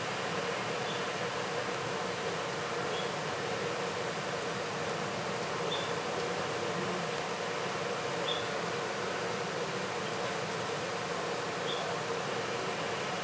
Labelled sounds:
Little Grebe (Tachybaptus ruficollis)
- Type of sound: nocturnal flight call
- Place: Montpellier, Hérault, Occitanie, France
- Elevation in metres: 40
- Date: 2023-08-21 02:16